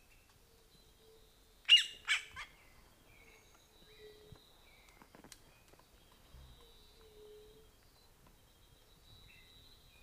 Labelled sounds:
Pale-crested Woodpecker (Celeus lugubris)